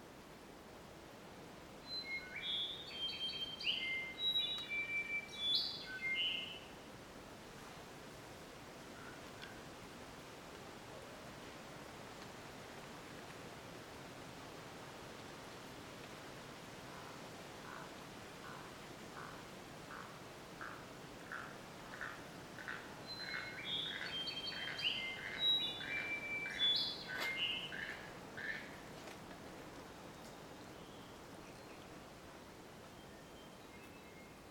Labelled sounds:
Slate-colored Solitaire (Myadestes unicolor)
- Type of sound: song